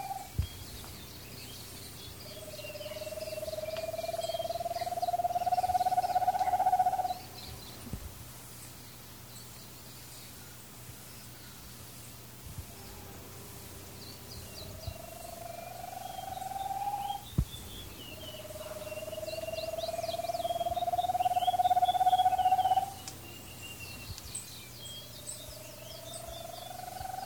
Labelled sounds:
Undulated Antpitta (Grallaria squamigera)
- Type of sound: song